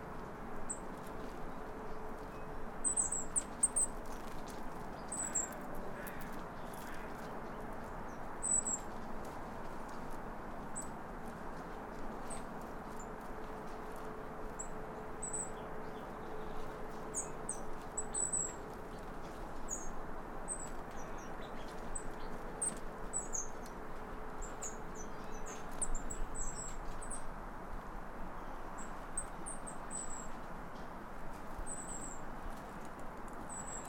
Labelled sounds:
Golden-crowned Kinglet (Regulus satrapa)
- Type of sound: call